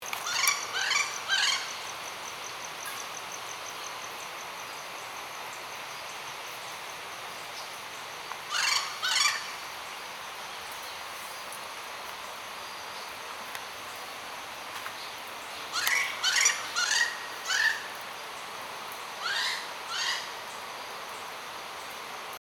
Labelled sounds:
White-necked Crow (Corvus leucognaphalus)
- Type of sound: call
- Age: adult
- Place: Paraiso Caño Hondo, Hato Mayor, Dominican Republic
- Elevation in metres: 20
- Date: 2022-02-04 08:00
- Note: About 20m away in lowland rainforest